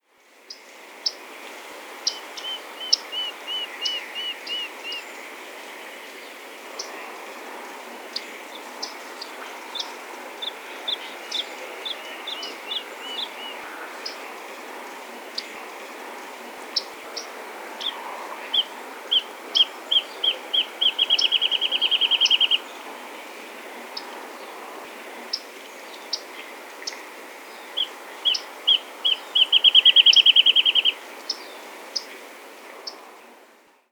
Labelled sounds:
Wrentit (Chamaea fasciata)
- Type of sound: song
- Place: Los Osos, Montana de Oro Campground, San Luis Obispo County, California, United States
- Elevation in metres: 20
- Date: 2020-11-14 11:40